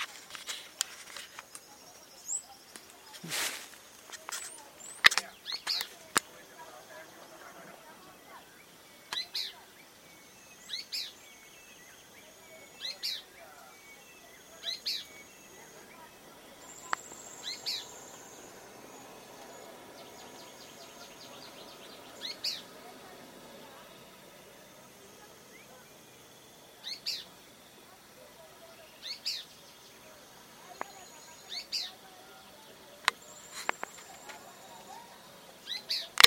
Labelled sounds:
Pale-breasted Spinetail (Synallaxis albescens)
- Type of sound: song